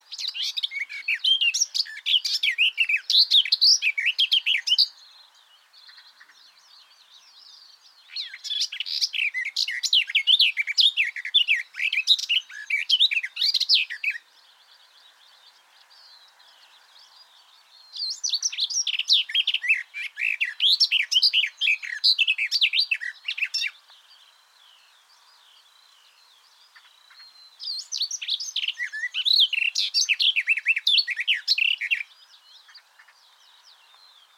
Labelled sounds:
Garden Warbler (Sylvia borin)
- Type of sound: song
- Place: Wetteraukreis (near Reichelsheim (Wetterau)), Darmstadt, Hessen, Germany
- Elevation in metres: 140
- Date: 2016-05-21 07:30